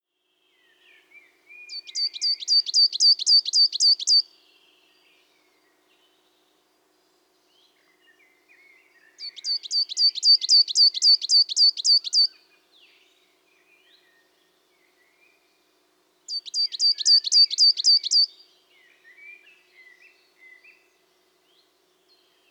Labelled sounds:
Coal Tit (Periparus ater)
- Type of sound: call, song
- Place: Holm, Sømna, Nordland, Norway
- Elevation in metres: 20
- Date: 2021-06-05 21:00